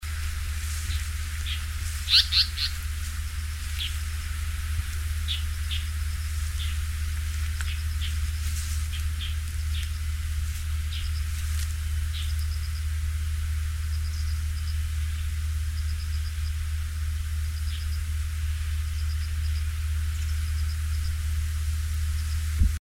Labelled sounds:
Japanese Paradise Flycatcher (Terpsiphone atrocaudata)
- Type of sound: alarm call, call
- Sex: female
- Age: adult
- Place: Cape Nanhui, China
- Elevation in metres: 0
- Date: 2021-09-04 11:30